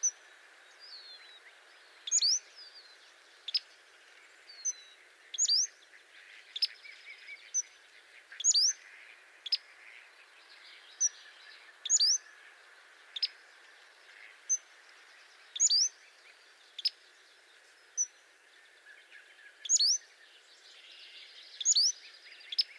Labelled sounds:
Pacific-slope Flycatcher (Empidonax difficilis)